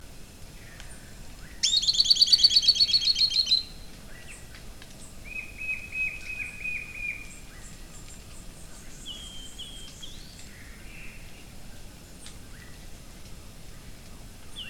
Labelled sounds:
Southern Beardless Tyrannulet (Camptostoma obsoletum)
- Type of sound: song
- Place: Itanhaém, Sao Paulo, Brazil
- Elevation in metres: 0
- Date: 2004-08-12 08:30
- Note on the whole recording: ID certainty 100%. (Archiv. tape 335 side B track 21 seq. A)